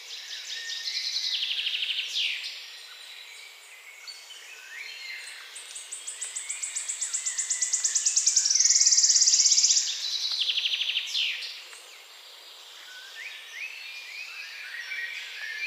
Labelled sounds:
Wood Warbler (Phylloscopus sibilatrix)
- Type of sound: song